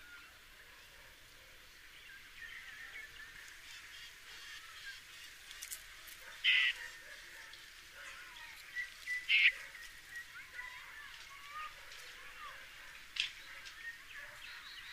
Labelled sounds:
Madagascar Swamp Warbler (Acrocephalus newtoni)